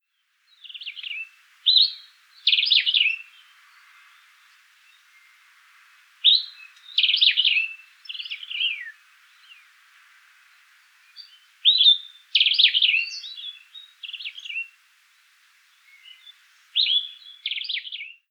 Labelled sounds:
Sombre Greenbul (Andropadus importunus)
- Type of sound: call
- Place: Port Elizabeth, Port Elizabeth, Eastern Cape, South Africa
- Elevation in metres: 20
- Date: 2019-09-27 06:00
- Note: Calling from thick bush